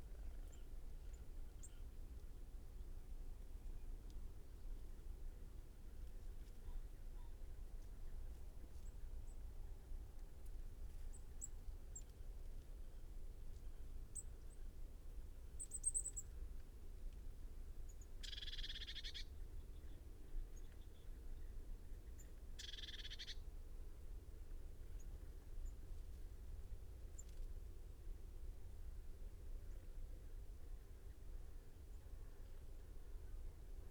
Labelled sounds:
Great Tit (Parus major)
- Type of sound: call